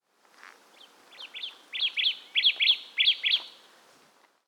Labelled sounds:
Evergreen Forest Warbler (Bradypterus lopezi)
- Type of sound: call
- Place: Korogwe, Tanga, Tanzania
- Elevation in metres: 1800
- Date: 2012-10-28 11:00